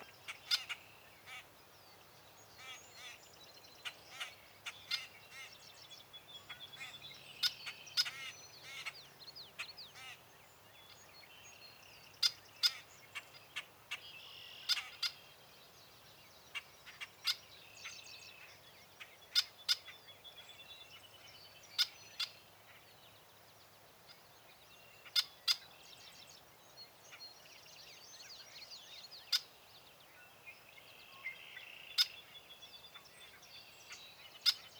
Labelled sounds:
Red-winged Blackbird (Agelaius phoeniceus)
- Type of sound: call, song
- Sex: male
- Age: adult
- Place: James "Pate" Philip State Park, DuPage County, Illinois, United States
- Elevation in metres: 240
- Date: 2020-07-08 08:30
- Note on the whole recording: Calls and one song from an adult on small shrub just off of the trail. Juvenile can be heard making begging calls